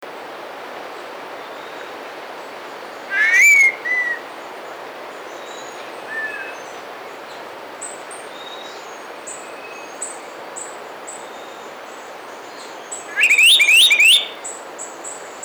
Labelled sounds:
Helmeted Manakin (Antilophia galeata)
- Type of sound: song
- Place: Emas National Park, Goias state, Brazil
- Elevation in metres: 781
- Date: 2009-07-11